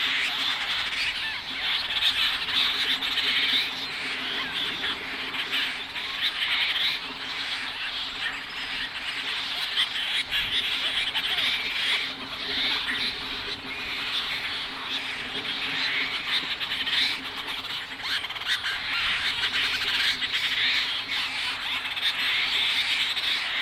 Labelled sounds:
Swinhoe's Storm Petrel (Hydrobates monorhis)